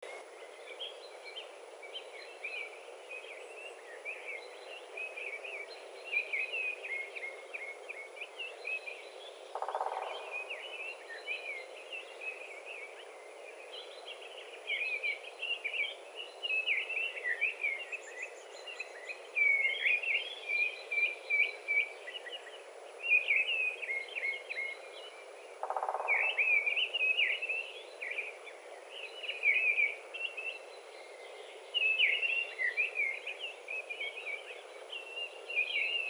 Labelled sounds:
Mistle Thrush (Turdus viscivorus)
- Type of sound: song
- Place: Siebentischwald, Augsburg, Bavarian Swabia, Bavaria -rewe.tassi 1, Germany
- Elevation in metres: 500
- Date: 2016-03-20 06:30
- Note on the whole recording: in mixed forest -- sound was trapped -(habi-2-IN)